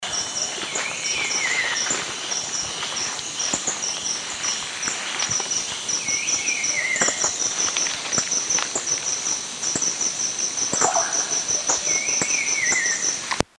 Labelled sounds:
Slate-colored Grosbeak (Saltator grossus)
- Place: Allpahuayo Mishana Reserve, Loreto, Peru
- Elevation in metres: 140
- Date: 2014-10-02 08:00
- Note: No aditional data available